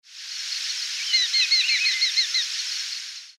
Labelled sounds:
Bat Falcon (Falco rufigularis)
- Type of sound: song
- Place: Acambuco, Tartagal, Salta, Argentina
- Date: 2005-01-10